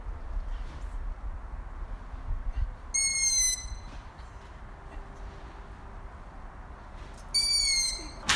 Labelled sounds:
Long-eared Owl (Asio otus)
- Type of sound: begging call
- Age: juvenile
- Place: Karagözler (near Eskişehir), Tepebaşı, Eskişehir, Turkey
- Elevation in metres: 800
- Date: 2020-07-11 22:00
- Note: A newly hatched chick were calling the parents. An adult came in couple minutes with a prey to feed and left in seconds